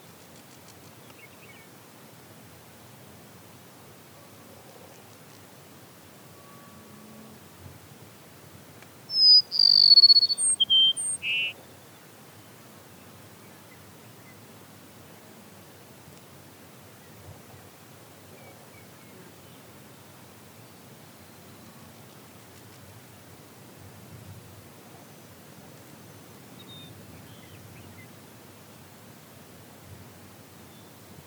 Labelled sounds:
Cassin's Sparrow (Peucaea cassinii)
- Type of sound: song